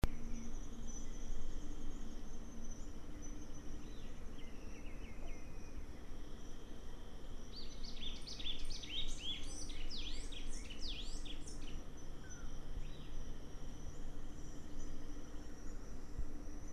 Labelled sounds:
Grey-headed Tanager (Eucometis penicillata)
- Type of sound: song
- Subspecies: cristata
- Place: Finca Ramírez, vereda Ayacucho, San Cayetano, Norte de Santander, Colombia
- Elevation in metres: 550
- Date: 2009-12-21 06:00
- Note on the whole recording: A solitary individual in the undergrowth. BSA 799